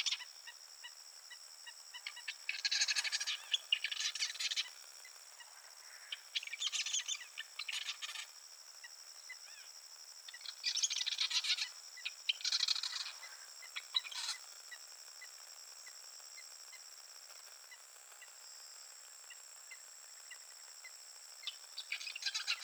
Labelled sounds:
Marsh Wren (Cistothorus palustris)
- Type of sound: subsong